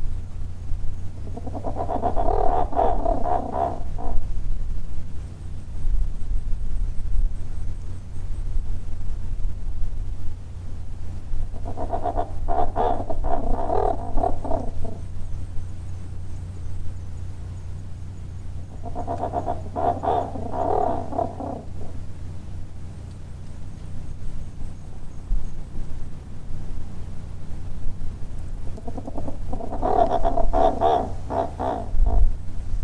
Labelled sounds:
Chaco Owl (Strix chacoensis)
- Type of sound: song